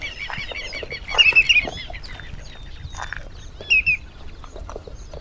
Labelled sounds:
Lesser Yellowlegs (Tringa flavipes)
- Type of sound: flight call
- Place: Tremembé, São Paulo, Brazil
- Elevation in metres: 550
- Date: 2017-01-05 07:30